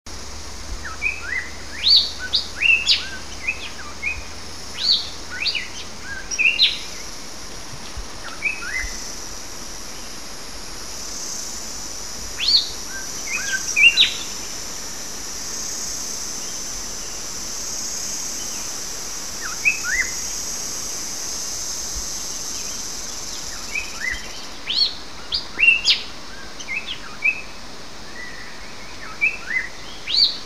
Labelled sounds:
Rufous Limestone Babbler (Gypsophila calcicola)
- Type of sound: song
- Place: Tambon Thap Kwang, Amphoe Kaeng Khoi, Chang Wat Saraburi, Thailand
- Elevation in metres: 100
- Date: 1985-05-19 16:30
- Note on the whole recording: Two birds in view among rocks, vines and trees near base of steep limestone karst cliffs; tails fanned, wing-shivering, heads lowered. This recording was originally available on Jelle Scharringa's DVD compilation, Birds of Tropical Asia